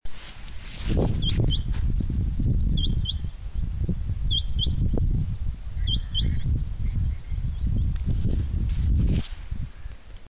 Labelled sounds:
Rain Quail (Coturnix coromandelica)
- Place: BELGAUM KARNATAKA INDIA, India
- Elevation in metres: 780
- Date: 2012-09-13